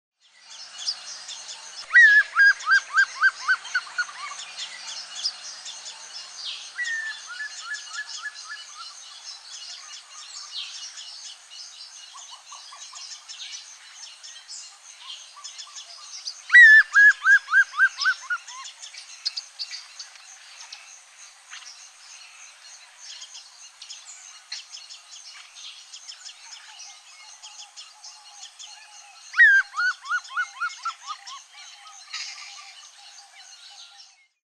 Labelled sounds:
Lizard Buzzard (Kaupifalco monogrammicus)
- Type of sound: call
- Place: Marakissa, Kombo Central, West Coast Region, Gambia
- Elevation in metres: 20
- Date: 2018-06-28 08:00